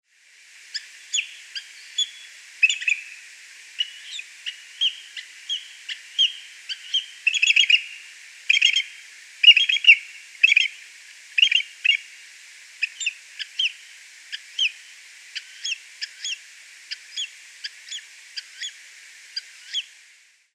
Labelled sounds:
Chilean Flicker (Colaptes pitius)
- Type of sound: song
- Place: PN Lago Puelo-Rio Turbio, Chubut, Argentina